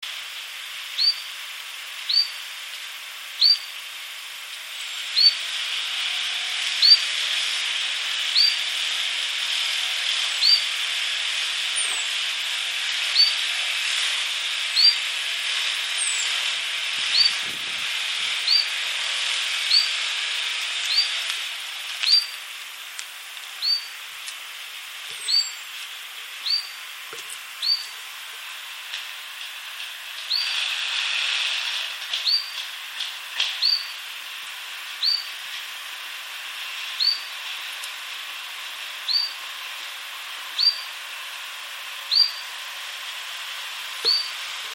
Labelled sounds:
Common Chaffinch (Fringilla coelebs)
- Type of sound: alarm call
- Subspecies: gengleri
- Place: Bromley-by-Bow, London, United Kingdom
- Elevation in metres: 5
- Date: 2009-03-17 10:00
- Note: Reason for alarm not seen. Horrible noise from canal works in background